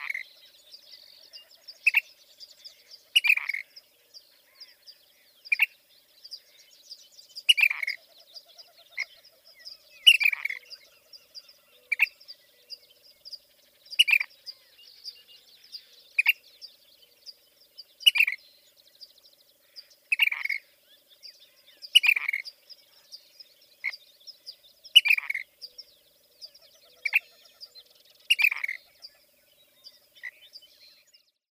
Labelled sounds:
Ash-throated Flycatcher (Myiarchus cinerascens)
- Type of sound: dawn song